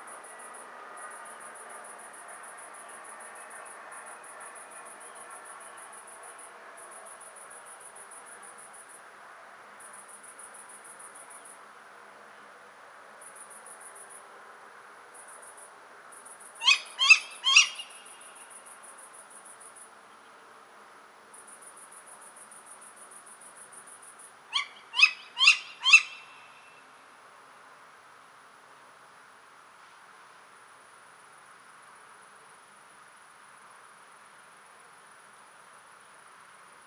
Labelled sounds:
Tawny Owl (Strix aluco)
- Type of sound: call